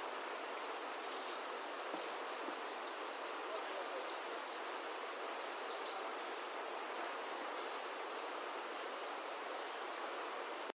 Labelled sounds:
Green-and-white Hummingbird (Elliotomyia viridicauda)
- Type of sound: song